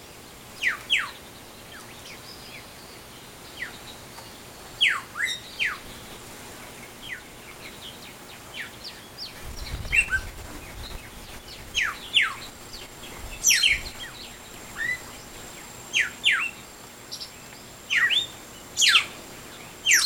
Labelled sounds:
Pearly-eyed Thrasher (Margarops fuscatus)
- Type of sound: song